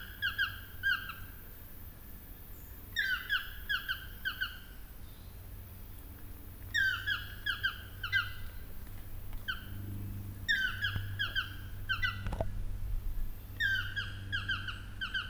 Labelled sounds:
Yellow-throated Toucan (Ramphastos ambiguus)
- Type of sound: song